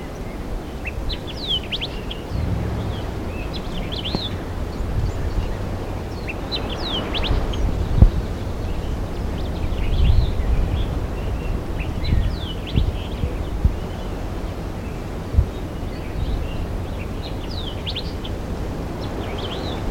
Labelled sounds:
White-eyed Vireo (Vireo griseus)
- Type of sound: song